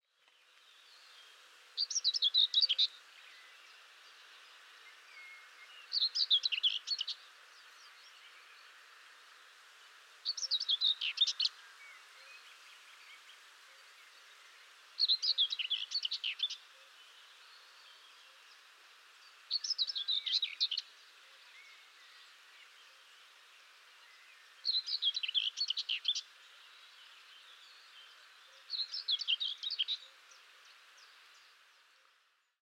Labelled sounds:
Common Whitethroat (Curruca communis)
- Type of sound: song
- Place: Arrondissement de Mamers (near Connerré), Sarthe, Pays de la Loire, France
- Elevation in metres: 60
- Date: 2022-05-26 10:00